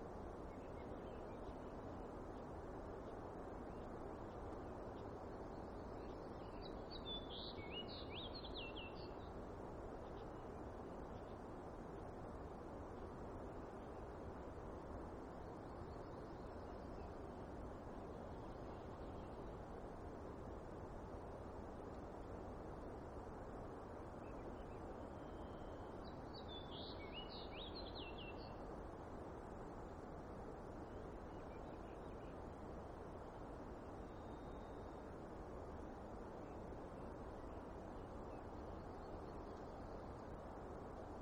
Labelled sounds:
Red Fox Sparrow (Passerella iliaca)
- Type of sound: song